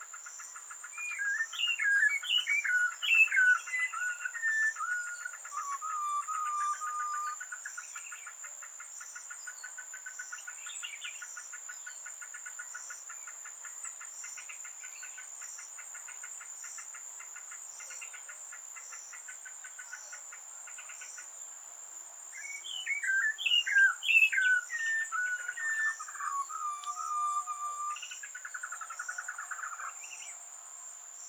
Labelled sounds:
Blue-shouldered Robin-Chat (Cossypha cyanocampter)
- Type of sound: song